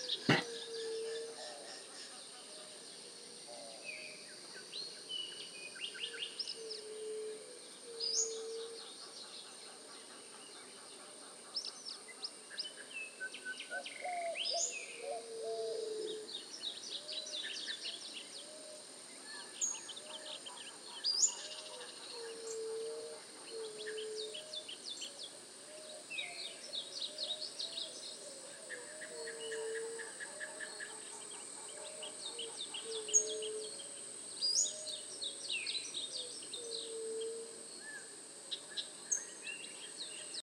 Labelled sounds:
Pacific-slope Flycatcher (Empidonax difficilis)
- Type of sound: call